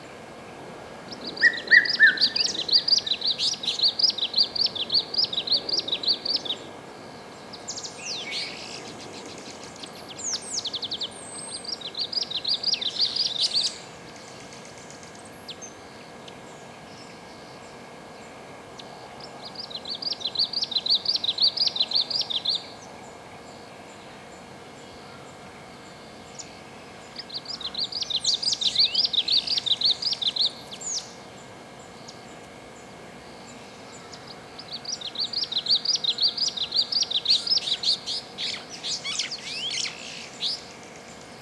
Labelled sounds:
Red-faced Crombec (Sylvietta whytii)
- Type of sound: song
- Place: Langata (near Nairobi), Kibera, Nairobi County, Kenya
- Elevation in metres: 1800
- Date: 2023-06-14 07:00